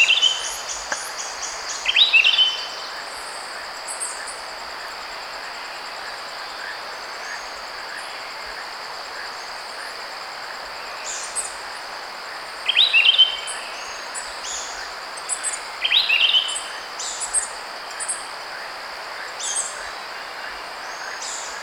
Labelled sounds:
Grey-breasted Wood Wren (Henicorhina leucophrys)